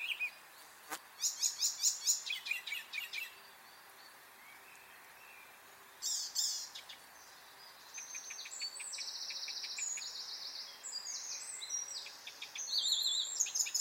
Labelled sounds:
Icterine Warbler (Hippolais icterina)
- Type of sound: song